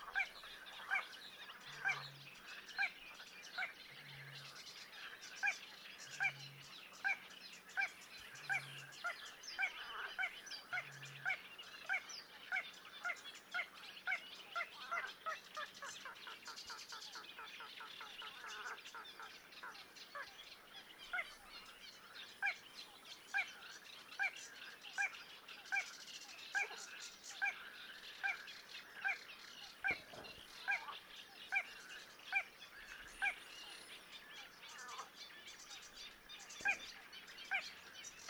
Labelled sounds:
Little Crake (Zapornia parva)
- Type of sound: song